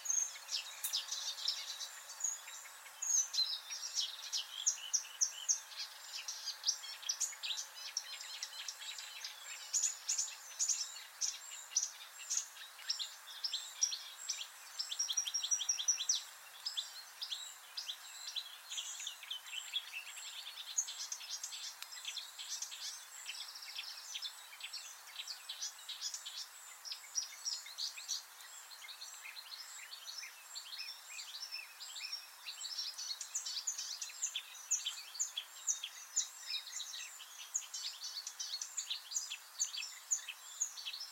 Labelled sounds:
Marsh Warbler (Acrocephalus palustris)